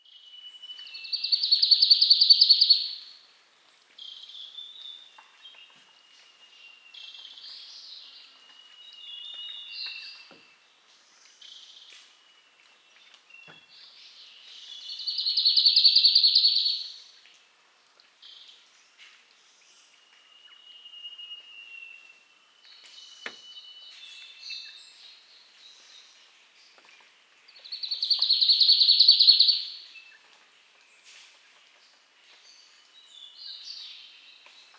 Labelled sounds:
Hume's Treecreeper (Certhia manipurensis)
- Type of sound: song
- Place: Doi Pha Hom Pok National Park, Fang, Chiang Mai, Thailand
- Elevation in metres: 1700
- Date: 2016-03-03 16:30